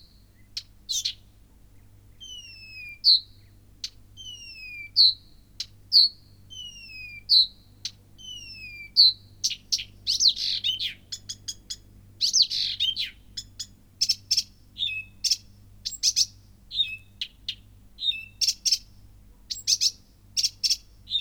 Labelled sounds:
Blyth's Reed Warbler (Acrocephalus dumetorum)